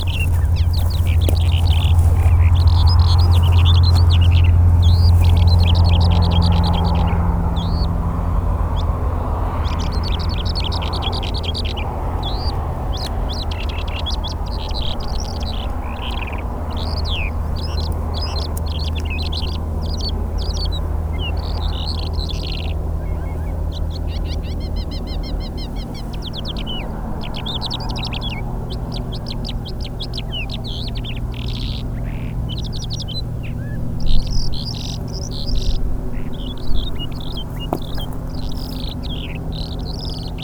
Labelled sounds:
Calandra Lark (Melanocorypha calandra)
- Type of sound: song